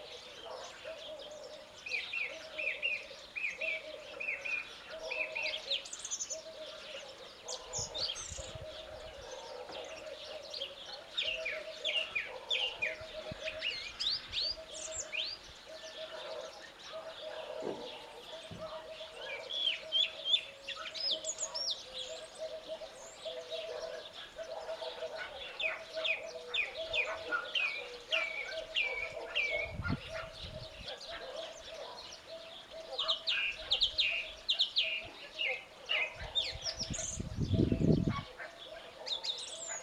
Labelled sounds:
Song Thrush (Turdus philomelos)
- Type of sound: song